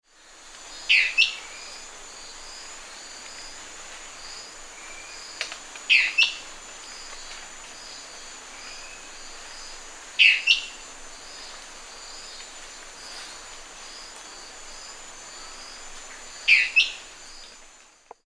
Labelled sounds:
Dwarf Tyrant-Manakin (Tyranneutes stolzmanni)
- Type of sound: canto
- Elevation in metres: 100
- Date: 2018-08-01 12:00